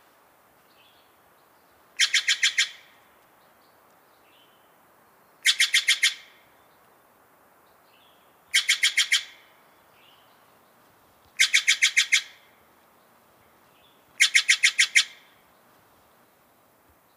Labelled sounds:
Steller's Jay (Cyanocitta stelleri)
- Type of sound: call